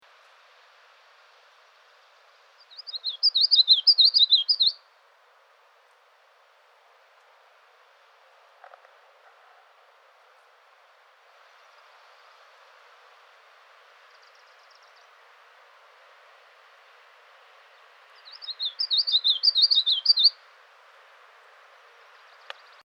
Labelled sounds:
Common Yellowthroat (Geothlypis trichas)
- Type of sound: song
- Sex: male
- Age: adult
- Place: Ken Diamond Memorial Park, Glovertown, Newfoundland and Labrador, Canada
- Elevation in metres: 30
- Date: 2011-06-28 13:42
- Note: Adult singing from spruce in fen on breeding grounds